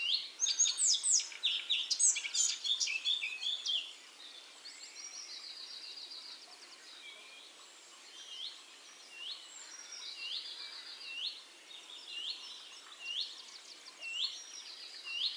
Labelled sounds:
Common Redstart (Phoenicurus phoenicurus)
- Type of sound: song